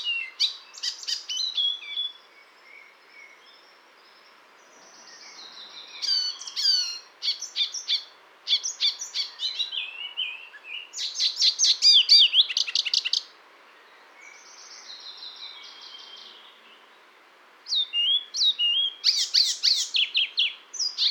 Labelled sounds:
Icterine Warbler (Hippolais icterina)
- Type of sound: song